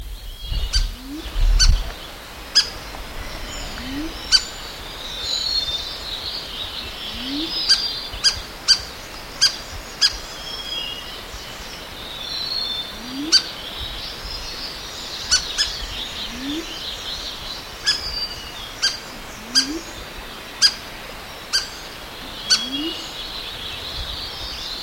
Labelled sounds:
White-eared Myza (Myza sarasinorum)
- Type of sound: call
- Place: Sulawesi; Lore Lindu NP, above Anaso, Indonesia
- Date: 2000-04-05
- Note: Previously published on AVoCet as AV5320. Certainty: 100%. ID determined by: post-hoc ID. GPS: Xeno-canto